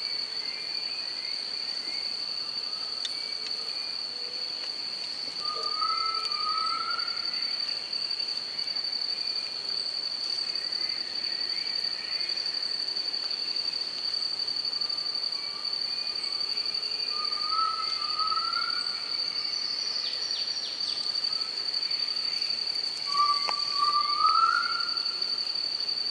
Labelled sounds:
Undulated Tinamou (Crypturellus undulatus)
- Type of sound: call